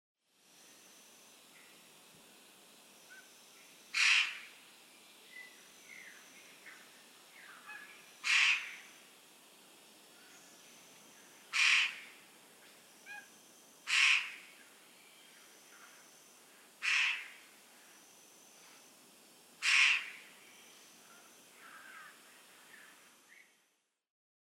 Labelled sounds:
Satin Bowerbird (Ptilonorhynchus violaceus)
- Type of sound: call
- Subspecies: violaceus
- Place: Bournda NP, Bega Valley Shire Council, New South Wales, Australia
- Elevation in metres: 20
- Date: 2020-12-31 08:00
- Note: Bird not seen, but this is the same call that a male was making at a different location the previous day (not recorded)